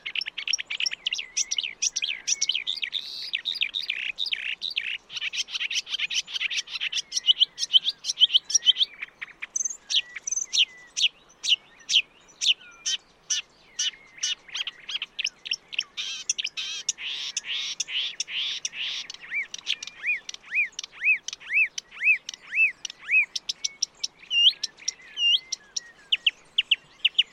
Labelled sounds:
Marsh Warbler (Acrocephalus palustris)
- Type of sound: song